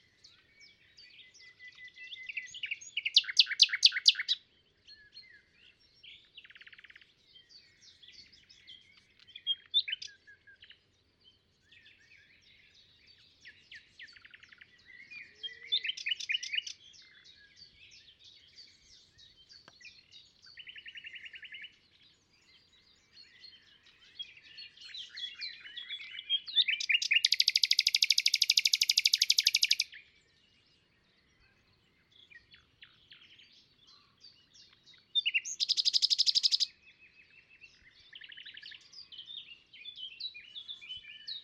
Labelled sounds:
Common Nightingale (Luscinia megarhynchos)
- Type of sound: song